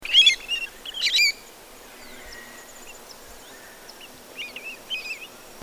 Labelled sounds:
Pacific Golden Plover (Pluvialis fulva)
- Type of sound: call, flight call
- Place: Fera airstrip, Isabel Province, Solomon Islands
- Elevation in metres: 0
- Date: 2015-09-27 06:54